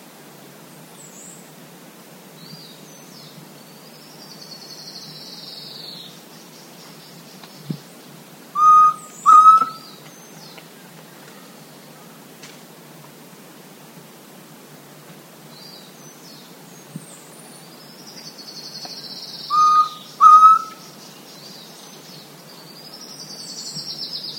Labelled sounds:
White-throated Antpitta (Grallaria albigula)
- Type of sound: song